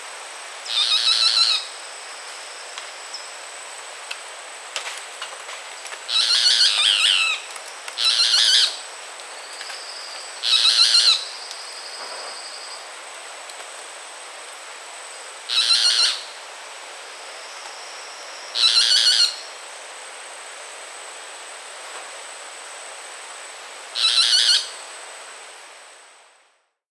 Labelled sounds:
Boat-billed Flycatcher (Megarynchus pitangua)
- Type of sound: call
- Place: Sani Lodge, Sucumbíos, Ecuador
- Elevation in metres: 240
- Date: 2019-05-26 14:30